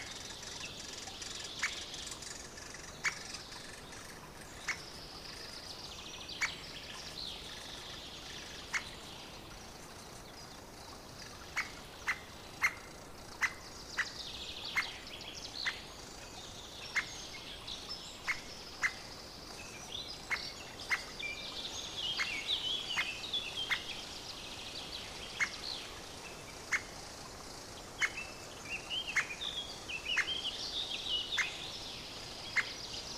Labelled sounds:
Eurasian Three-toed Woodpecker (Picoides tridactylus)